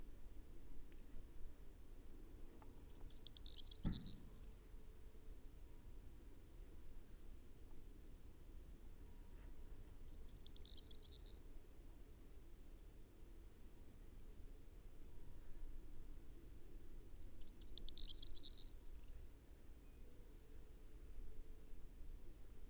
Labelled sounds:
Corn Bunting (Emberiza calandra)
- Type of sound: song
- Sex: male
- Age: adult
- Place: Ryedale District (near West Lutton), North Yorkshire, England, United Kingdom
- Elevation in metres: 110
- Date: 2020-07-25 06:26
- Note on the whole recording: Corn bunting song ... dpa 4060s in parabolic to MIxPre 3 ... not edited ... background noise